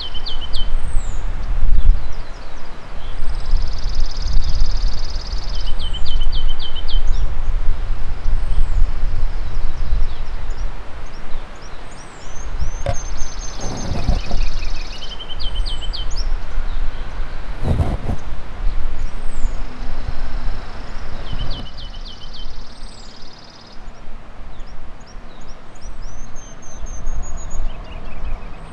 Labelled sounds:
Ruby-crowned Kinglet (Corthylio calendula)
- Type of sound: song